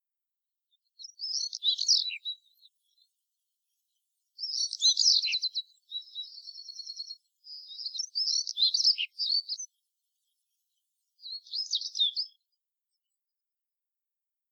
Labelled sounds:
European Stonechat (Saxicola rubicola)
- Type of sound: song
- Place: Neuve-Église, Bas-Rhin, Alsace, France
- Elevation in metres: 320
- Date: 2015-04-10 12:47